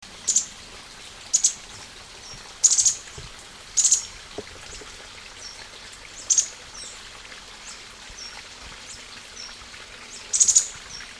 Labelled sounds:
Sharp-tailed Streamcreeper (Lochmias nematura)
- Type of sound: call
- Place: Monte Alegre, Telêmaco Borba, Paraná, Brazil
- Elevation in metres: 850
- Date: 2016-08-17 07:00
- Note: FCF1989 - Fonoteca Casa da Floresta